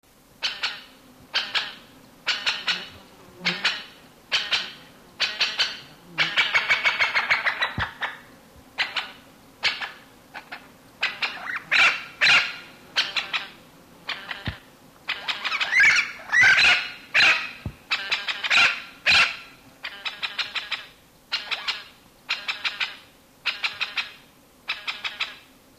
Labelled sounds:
Tucuman Amazon (Amazona tucumana)
- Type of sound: A young bird begging, and adults
- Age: adult
- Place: Chuquisaca: Portillo, Bolivia
- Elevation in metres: 2500
- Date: 1995-04-03
- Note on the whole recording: A party of six. Ref.: NK CXIA 18-28